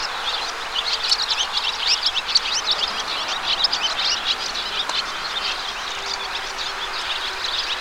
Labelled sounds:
Barn Swallow (Hirundo rustica)
- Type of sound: ID certainty 100%. (Archiv. tape 73 side A track 43 seq. B)